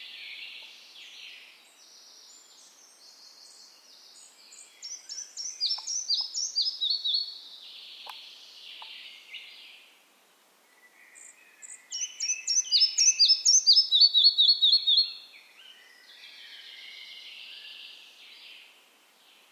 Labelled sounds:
Red-breasted Flycatcher (Ficedula parva)
- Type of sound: song